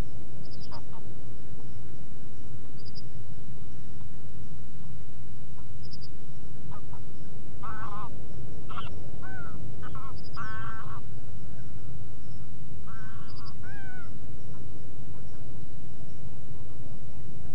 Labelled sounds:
Greylag Goose (Anser anser)
- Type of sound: flight call